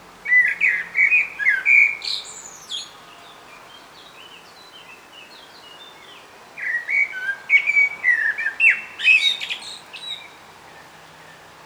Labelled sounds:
Common Blackbird (Turdus merula)
- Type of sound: song